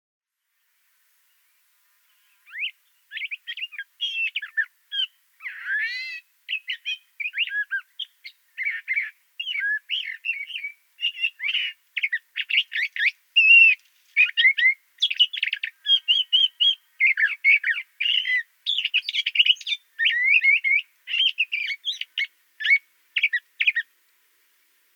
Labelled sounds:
LeConte's Thrasher (Toxostoma lecontei)
- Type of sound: song
- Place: Clark's Dry Lake, Borrego Springs, San Diego County, California, United States
- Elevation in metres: 180
- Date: 2013-03-22 13:51